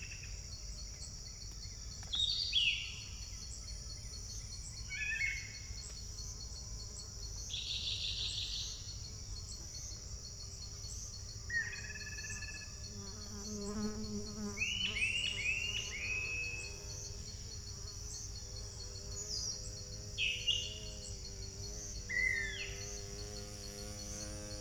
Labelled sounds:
Lawrence's Thrush (Turdus lawrencii)
- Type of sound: song